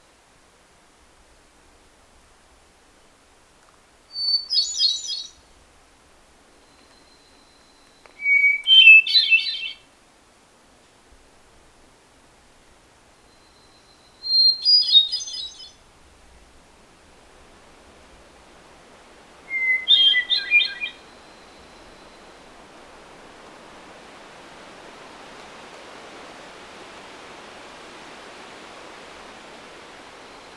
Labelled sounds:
Hermit Thrush (Catharus guttatus)
- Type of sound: song